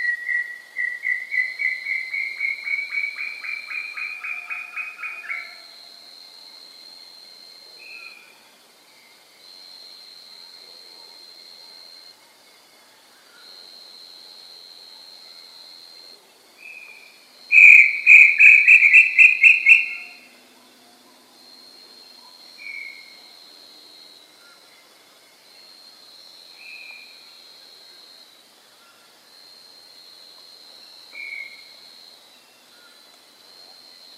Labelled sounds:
Brown Tinamou (Crypturellus obsoletus)
- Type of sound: song